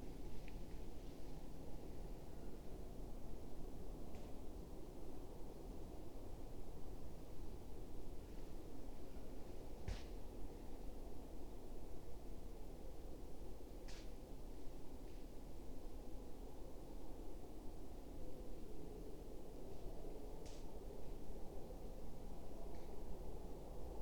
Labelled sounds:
Great Grey Owl (Strix nebulosa)
- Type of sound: song